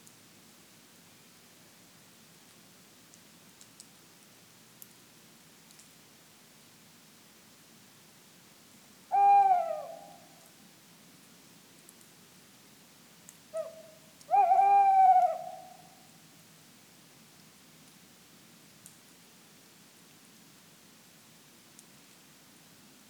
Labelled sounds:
Tawny Owl (Strix aluco)
- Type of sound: song